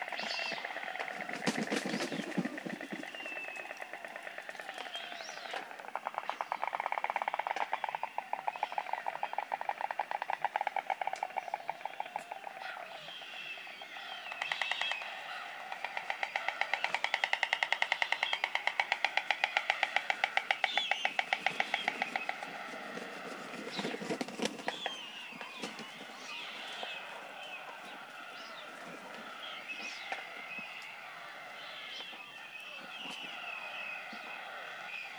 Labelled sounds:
White Stork (Ciconia ciconia)
- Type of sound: song